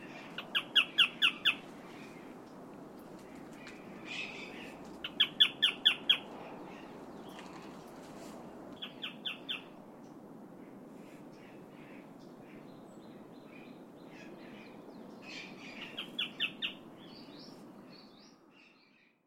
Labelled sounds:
Ochre-flanked Tapaculo (Eugralla paradoxa)
- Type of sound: song
- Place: Parque Nacional Chiloe, Chiloe, X Región, Chile
- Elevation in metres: 10
- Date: 2019-10-22 10:30